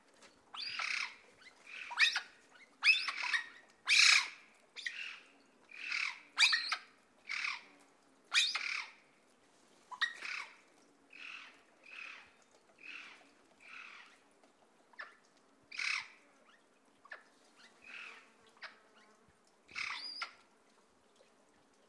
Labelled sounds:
Black-throated Magpie-Jay (Calocitta colliei)
- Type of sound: call
- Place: Cañón Cieneguilla, Alamos, Sonora, Mexico
- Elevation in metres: 550
- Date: 2013-12-14 10:30
- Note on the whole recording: Conversations among a flock. Natural intervals